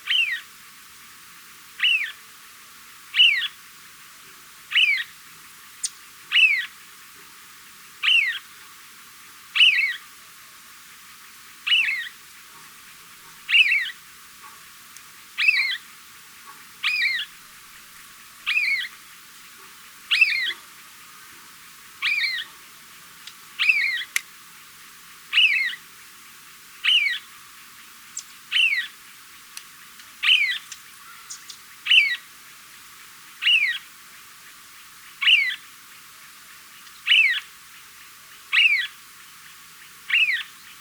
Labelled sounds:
Grey Hypocolius (Hypocolius ampelinus)
- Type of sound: call